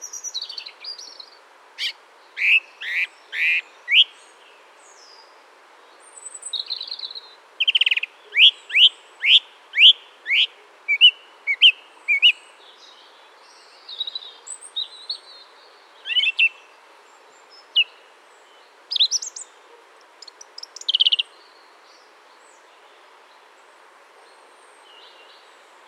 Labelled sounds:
Song Thrush (Turdus philomelos)
- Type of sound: song